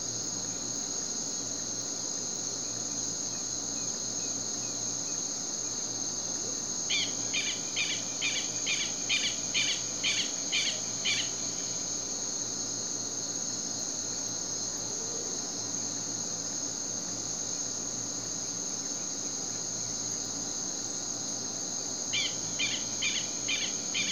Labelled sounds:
Southern Lapwing (Vanellus chilensis)
- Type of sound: call